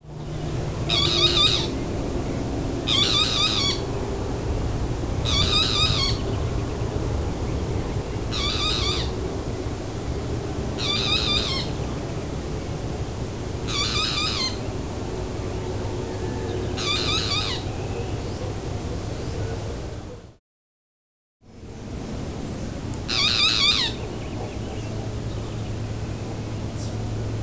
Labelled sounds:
Boat-billed Flycatcher (Megarynchus pitangua)
- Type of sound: call
- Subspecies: pitangua
- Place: Serra dos Cocais, Valinhos, São Paulo, Brazil
- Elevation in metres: 800
- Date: 2020-07-19 06:30